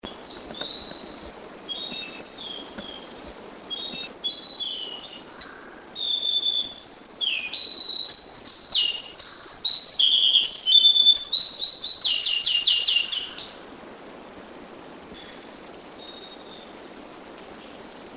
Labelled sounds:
White-browed Shortwing (Brachypteryx montana)
- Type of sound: song
- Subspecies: erythrogyna
- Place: Mount Kinabalu, Bukit Ular trail, Sabah, Borneo, Malaysia
- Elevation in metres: 1800
- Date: 2009-08-13
- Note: One of many birds surrounding us